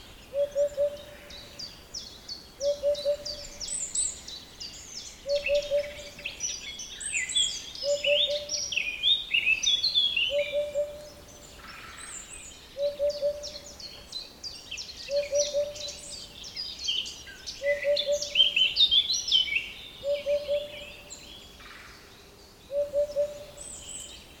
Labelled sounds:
Eurasian Hoopoe (Upupa epops)
- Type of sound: song
- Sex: male
- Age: adult
- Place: Gmina Leoncin (near Górki), kampinos national park, Poland
- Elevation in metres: 70
- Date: 2018-05-12 09:00